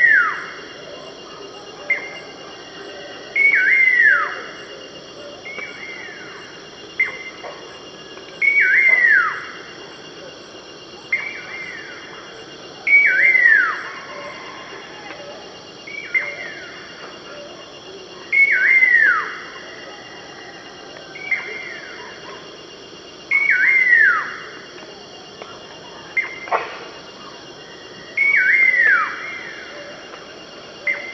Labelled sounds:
Great Eared Nightjar (Lyncornis macrotis)
- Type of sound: song